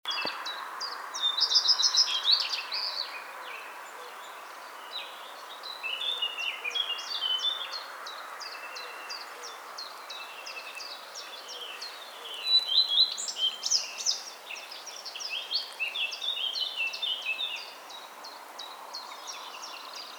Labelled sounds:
Common Redstart (Phoenicurus phoenicurus)
- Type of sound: song
- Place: Castricum, Castricum, Noord-Holland, Netherlands
- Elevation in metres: 10
- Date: 2019-05-12 18:37